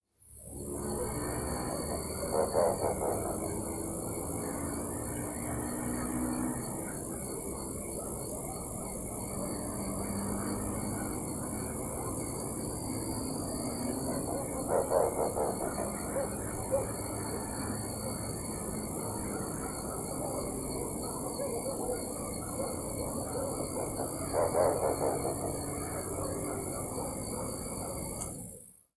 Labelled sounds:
Rusty-barred Owl (Strix hylophila)
- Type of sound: song
- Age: adult
- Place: Parque Provincial de la Araucaria, San Pedro, Misiones, Argentina
- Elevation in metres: 550
- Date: 2017-07-14 22:45
- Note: Un individuo vocalizando desde un Pino Paraná (Araucaria angustifolia). El sector del registro se infiere en el planalto misionero, en un camino vecinal, en un área antropizada